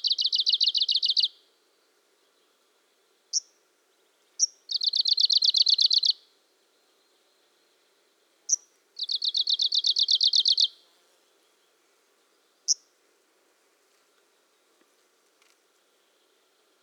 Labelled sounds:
Arctic Warbler (Phylloscopus borealis)